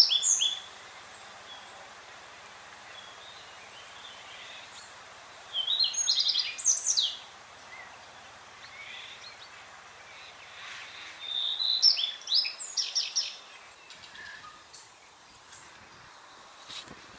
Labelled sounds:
Common Redstart (Phoenicurus phoenicurus)
- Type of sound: song